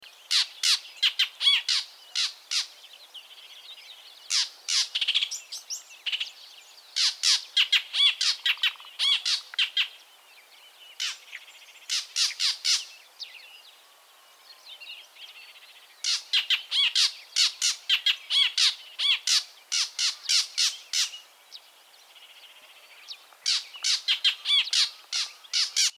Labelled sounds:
Fork-tailed Drongo (Dicrurus adsimilis)
- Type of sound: call
- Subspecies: fugax
- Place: Road past Engikaret, Monduli, Arusha Region, Tanzania
- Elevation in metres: 1400
- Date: 2017-11-12 06:03